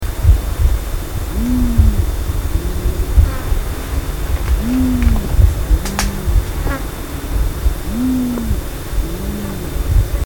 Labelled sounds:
Metallic Pigeon (Columba vitiensis)
- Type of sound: call
- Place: Camiguin Norte, Babuyan Islands, Philippines
- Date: 2004-01-05
- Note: booming calls